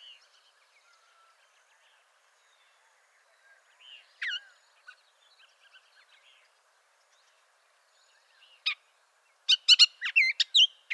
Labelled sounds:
Bullock's Oriole (Icterus bullockii)
- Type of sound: dawn calling